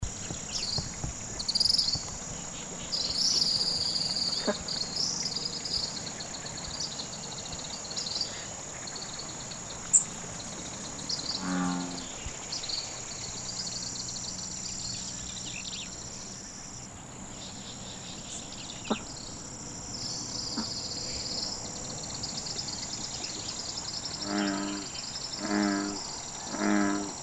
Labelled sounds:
Tropical Kingbird (Tyrannus melancholicus)
- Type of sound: call
- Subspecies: satrapa
- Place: San Bernardino National Wildlife Refuge, Cochise County, Arizona, United States
- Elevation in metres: 1100
- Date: 2012-07-23 06:36
- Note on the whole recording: Family group; mostly adult vocalizations; one sharp juvenile call at 0:09 but juveniles may be making more of the long twittering, but I don't know; obviously a messy recording with the bullfrogs